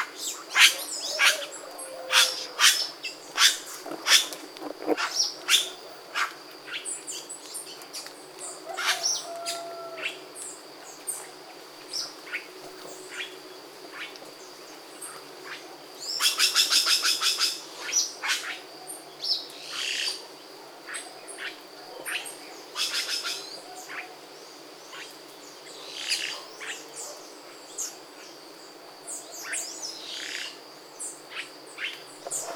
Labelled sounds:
Red-rumped Cacique (Cacicus haemorrhous)
- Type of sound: call